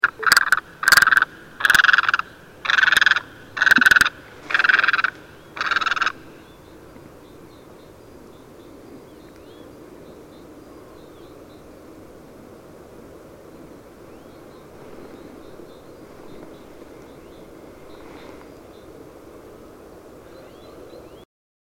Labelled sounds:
Great Egret (Ardea alba)
- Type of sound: call
- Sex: male
- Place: Arrondissement de Vichy (near Le Breuil), Allier, Auvergne-Rhône-Alpes, France
- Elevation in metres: 400
- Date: 2024-01-27 10:00